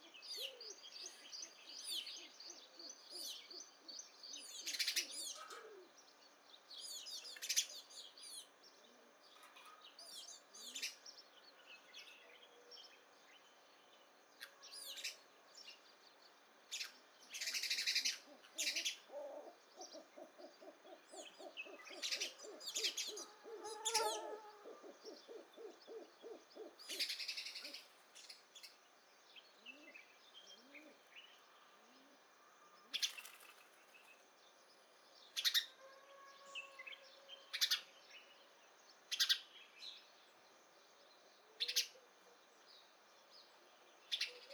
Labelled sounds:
House Sparrow (Passer domesticus)